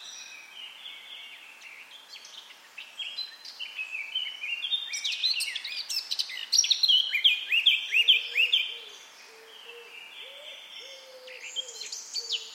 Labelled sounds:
Eurasian Blackcap (Sylvia atricapilla)